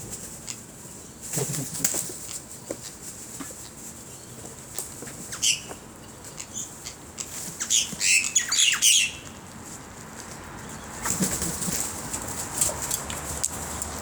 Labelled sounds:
Australian White Ibis (Threskiornis molucca)
- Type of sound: call